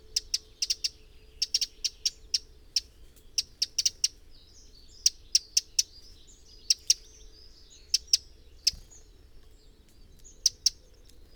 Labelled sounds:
Eurasian Wren (Troglodytes troglodytes)
- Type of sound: call